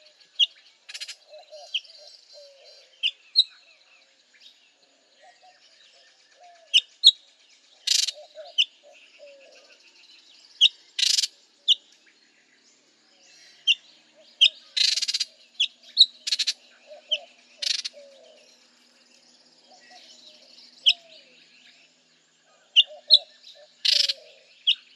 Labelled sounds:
Streak-backed Oriole (Icterus pustulatus)
- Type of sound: dawn song